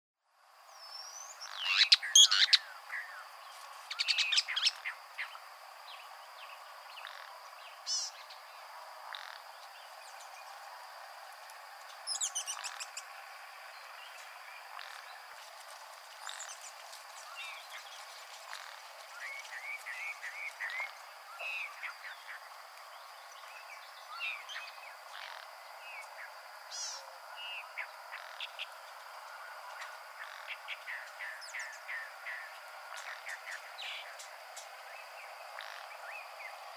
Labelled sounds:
Tumbesian Tyrannulet (Phaeomyias tumbezana)
- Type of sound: call
- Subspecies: tumbezana
- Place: Aguas Verdes Aquaculture ponds, Tumbes, Peru
- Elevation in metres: 0
- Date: 2009-06-01 10:00